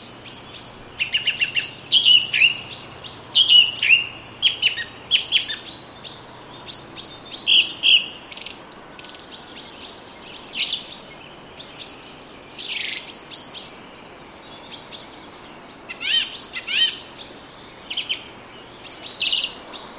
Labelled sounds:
Song Thrush (Turdus philomelos)
- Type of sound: song